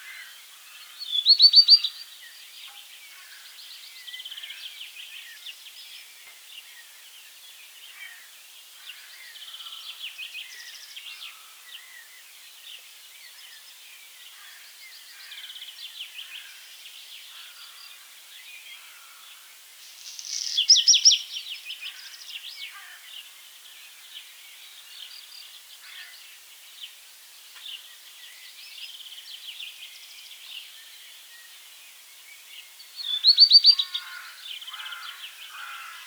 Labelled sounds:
Black Redstart (Phoenicurus ochruros)
- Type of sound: song